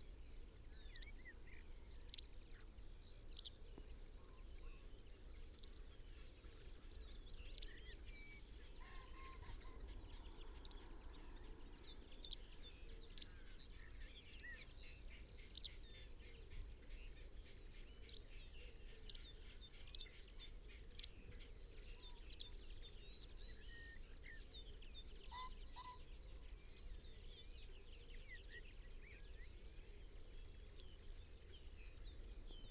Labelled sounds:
White Wagtail (Motacilla alba)